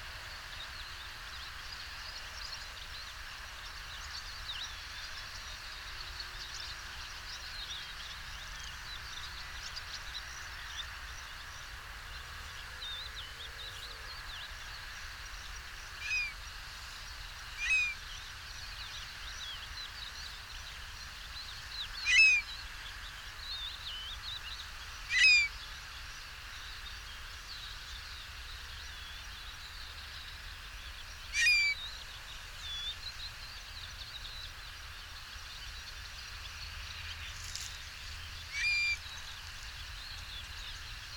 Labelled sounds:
Eurasian Stone-curlew (Burhinus oedicnemus)